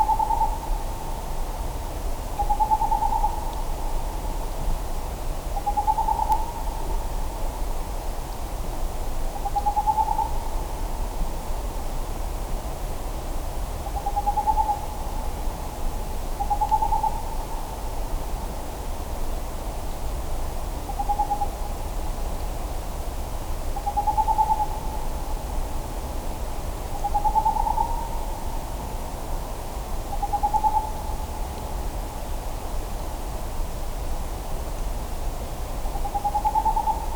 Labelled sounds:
Boreal Owl (Aegolius funereus)
- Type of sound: song